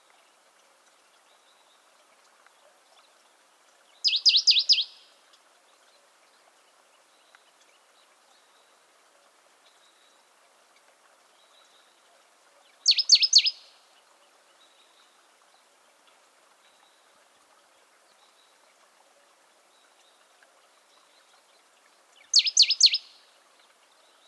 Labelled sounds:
Dusky Warbler (Phylloscopus fuscatus)
- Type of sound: song